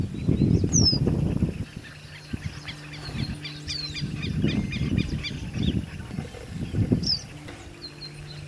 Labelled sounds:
Pearly-bellied Seedeater (Sporophila pileata)
- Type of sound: call
- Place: Piscicultura - Goiânia, Goiânia, Goiás, Brazil
- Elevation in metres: 700
- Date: 2023-12-19 9:32